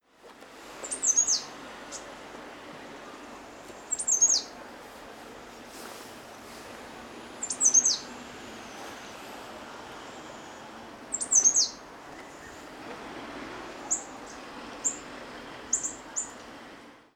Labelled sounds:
Ashy-throated Warbler (Phylloscopus maculipennis)
- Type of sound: song
- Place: Doi Inthanon National Park, near summit, Thailand
- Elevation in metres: 1500
- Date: 2011-12-16 06:00
- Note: Could somebody take off question mark of this recording, please? This sound is capture from videotape and it is 100% sure singing maculipennis